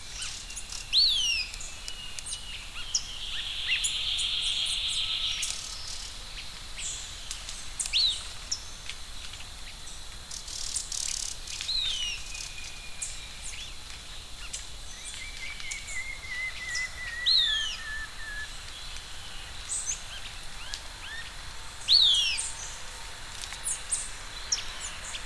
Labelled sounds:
Long-tailed Tyrant (Colonia colonus)
- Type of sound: call
- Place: Angra dos Reis, Rio de Janeiro, Brazil
- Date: 2004-07-26 06:45
- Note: ID certainty 100%. (Archiv. tape 324 side B track 2 seq. A)